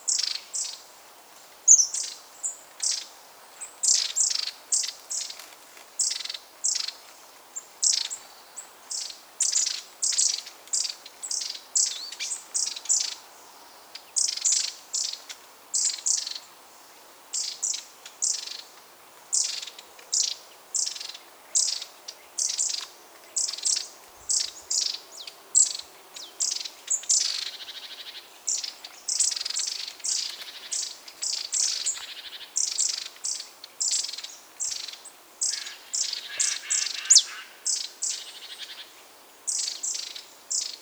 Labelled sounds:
Long-tailed Tit (Aegithalos caudatus)
- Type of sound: call